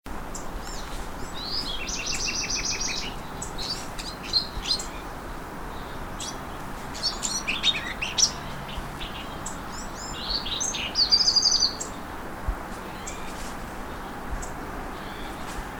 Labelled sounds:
Bewick's Wren (Thryomanes bewickii)
- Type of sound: call, song
- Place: Swan Lake, Victoria, Vancouver Island, BC, Canada
- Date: 2012-08-05 07:50